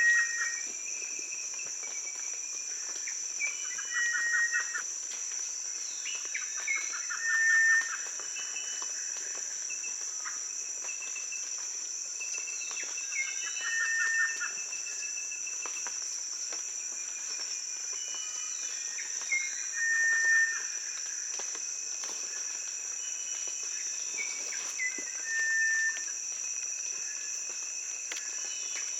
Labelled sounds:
Brown Illadopsis (Illadopsis fulvescens)
- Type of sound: song